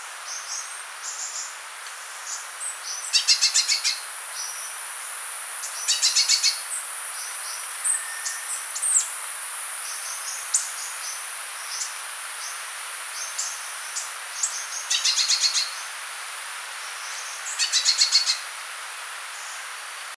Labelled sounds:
Orange-tufted Spiderhunter (Arachnothera flammifera)
- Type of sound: song